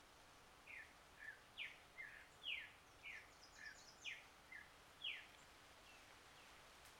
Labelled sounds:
Streaked Saltator (Saltator striatipectus)
- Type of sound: song
- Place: Filandia, Quindío, Colombia
- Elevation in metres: 1800
- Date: 2020-02-22 06:30